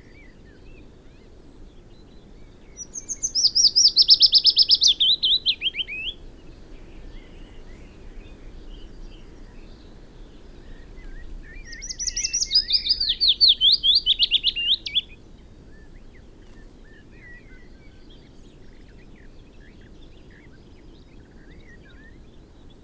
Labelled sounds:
Willow Warbler (Phylloscopus trochilus)
- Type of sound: song